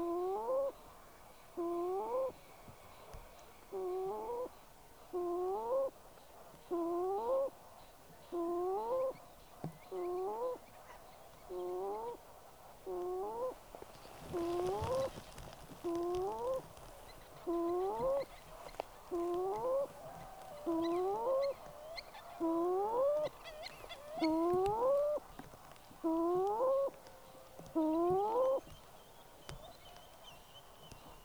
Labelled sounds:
Common Diving Petrel (Pelecanoides urinatrix)
- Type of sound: song